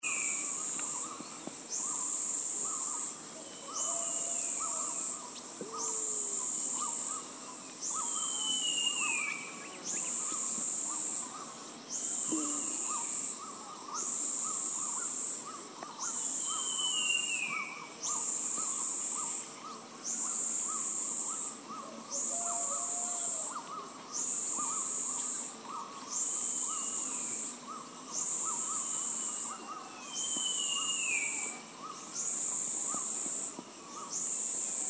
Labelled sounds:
Grey Sibia (Heterophasia gracilis)
- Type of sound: call
- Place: Khonoma, Nagaland, India
- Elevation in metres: 1000
- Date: 2018-11-06 09:30
- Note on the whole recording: Lots of insects in the background